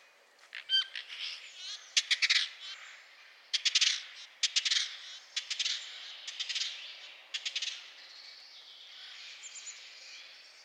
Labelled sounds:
Eurasian Jay (Garrulus glandarius)
- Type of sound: different interaction calls
- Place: Chassey, Côte-d'Or, Bourgogne-Franche-Comté, France
- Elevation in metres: 340
- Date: 2023-03-22 09:00